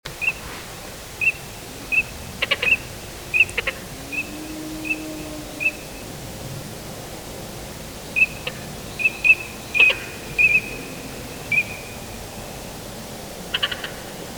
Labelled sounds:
Eurasian Teal (Anas crecca)
- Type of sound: alarm call, call
- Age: adult
- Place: Great Britain, Highland Council, Scotland, United Kingdom
- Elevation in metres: 240
- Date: 2020-04-27 21:16